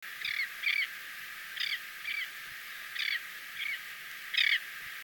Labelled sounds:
Royal Tern (Thalasseus maximus)
- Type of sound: flight call
- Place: Bertioga, São Paulo, Brazil
- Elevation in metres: 10
- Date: 2021-06-29 07:00